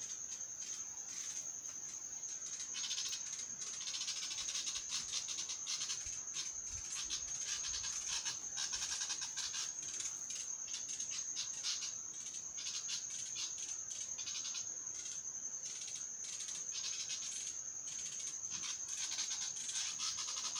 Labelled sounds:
Bay Wren (Cantorchilus nigricapillus)
- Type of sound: call